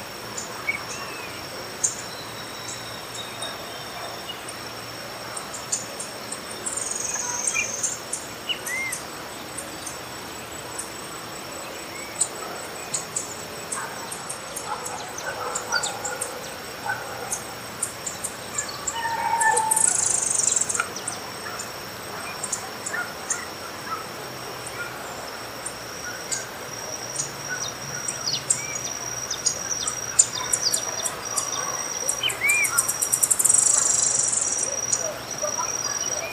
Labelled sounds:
Hooded Tanager (Nemosia pileata)
- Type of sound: call, song
- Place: Reserva do Setor Sítio de Recreio Caraíbas-Goiânia, Goiás, Brazil
- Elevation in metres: 750
- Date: 2022-03-08 17:36